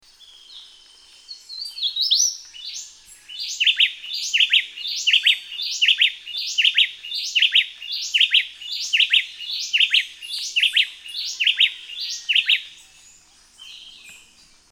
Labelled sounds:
Riverside Wren (Cantorchilus semibadius)
- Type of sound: song
- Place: Las Esquinas Rainforest Lodge, Puntarenas, Costa Rica
- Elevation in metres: 50
- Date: 2011-02-07 07:00